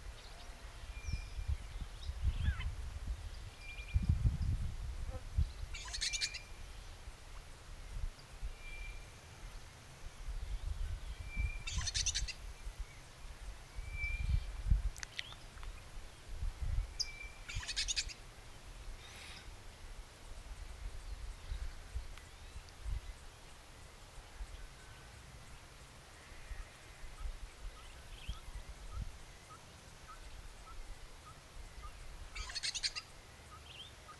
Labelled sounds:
Gurney's Sugarbird (Promerops gurneyi)
- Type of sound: call